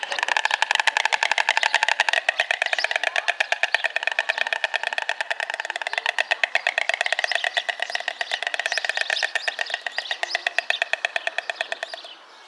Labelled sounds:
White Stork (Ciconia ciconia)
- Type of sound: bill clappering
- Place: Saintes-Maries-de-la-Mer, Bouches-du-Rhône, Provence-Alpes-Côte d'Azur, France
- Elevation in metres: 0
- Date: 2017-05-26 14:00